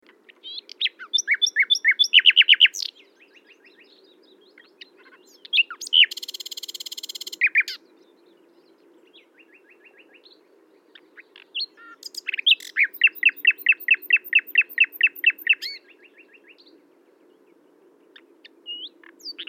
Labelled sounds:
Common Nightingale (Luscinia megarhynchos)
- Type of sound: song
- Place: Dune reserve near Castricum, Noord-Holland, Netherlands
- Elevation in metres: 0
- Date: 2009-04-23 07:04
- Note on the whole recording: Remark the very high frequencies in the 3rd song: up to 15 kHz -see sonogram! Amazing!